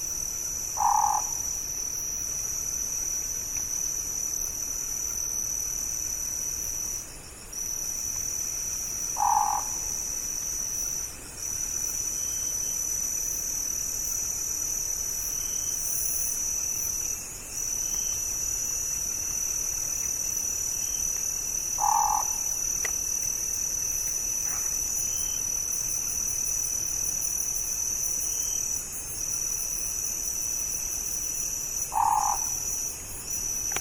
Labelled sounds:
Moluccan Scops Owl (Otus magicus)
- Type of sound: song